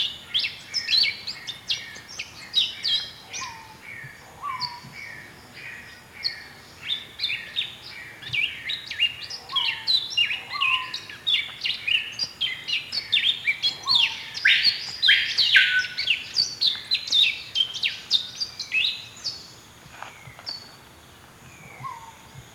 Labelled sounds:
Orange-throated Tanager (Wetmorethraupis sterrhopteron)
- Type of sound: song